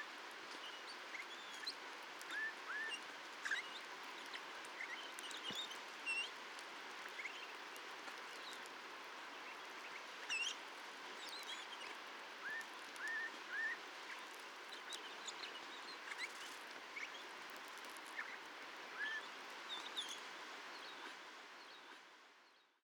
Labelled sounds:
Pine Grosbeak (Pinicola enucleator)
- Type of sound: call